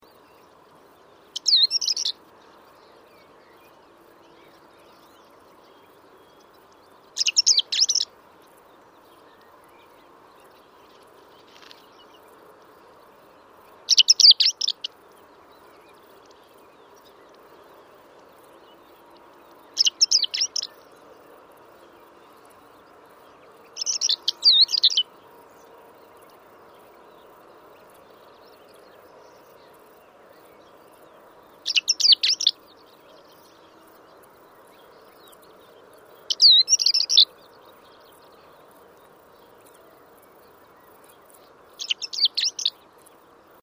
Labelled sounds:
Greater Short-toed Lark (Calandrella brachydactyla)
- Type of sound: song
- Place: Alfés, el Segrià, Catalunya, Spain
- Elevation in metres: 220
- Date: 2020-07-01 08:30
- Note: on ground